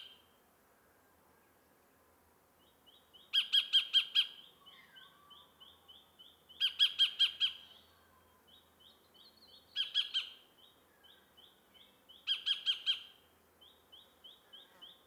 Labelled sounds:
Sacred Kingfisher (Todiramphus sanctus)
- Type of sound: song